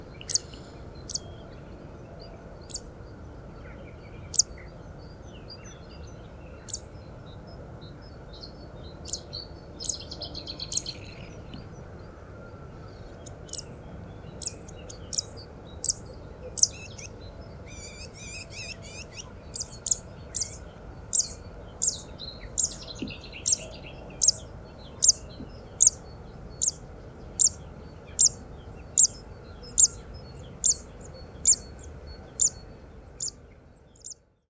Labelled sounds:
Zitting Cisticola (Cisticola juncidis)
- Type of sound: call, song
- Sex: female, male
- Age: adult
- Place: chemin pédestre de la levée (near Hyères), Var, Provence-Alpes-Côte d'Azur, France
- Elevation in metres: 0
- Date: 2021-04-21 09:03